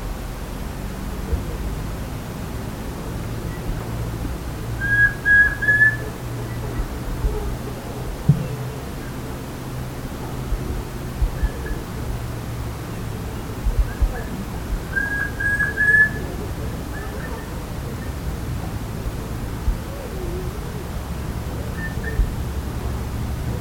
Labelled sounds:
Rufous-faced Antpitta (Grallaria erythrotis)
- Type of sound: song